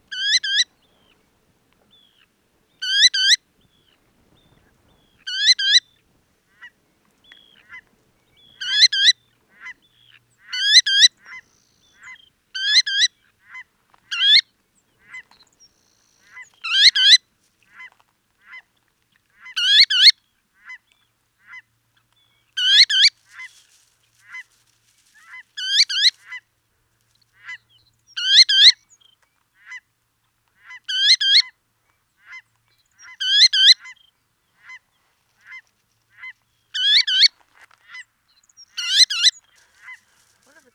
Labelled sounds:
Stilt Sandpiper (Calidris himantopus)
- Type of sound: call